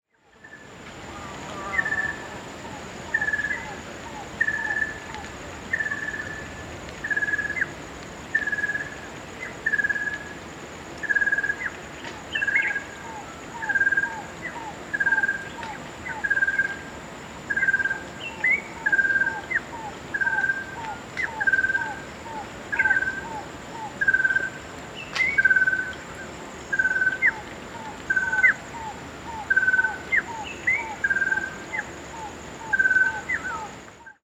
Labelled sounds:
Yellow-fronted Tinkerbird (Pogoniulus chrysoconus)
- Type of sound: call
- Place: Kafue National Park, Zambia
- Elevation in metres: 1100
- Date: 2023-08-22 17:00